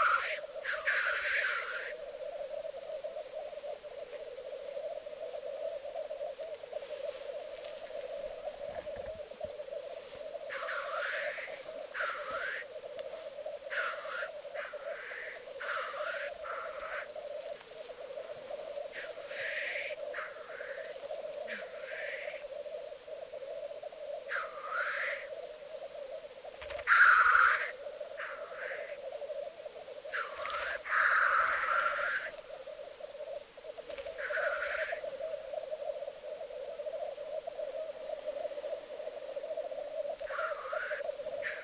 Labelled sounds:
Black Grouse (Lyrurus tetrix)
- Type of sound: lekking